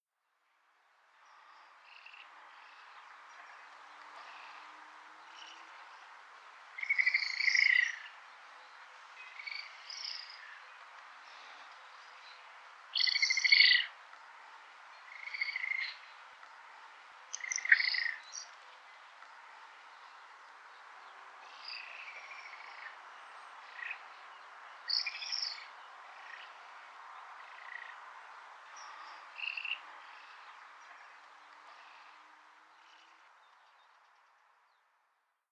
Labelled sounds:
Eurasian Spoonbill (Platalea leucorodia)
- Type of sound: begging call
- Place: El Condado (near Almonte), Huelva, Andalucía, Spain
- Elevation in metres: 0
- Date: 2018-08-05 12:32